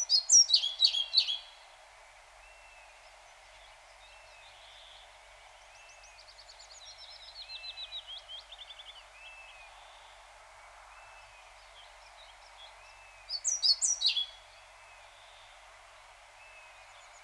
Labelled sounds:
European Pied Flycatcher (Ficedula hypoleuca)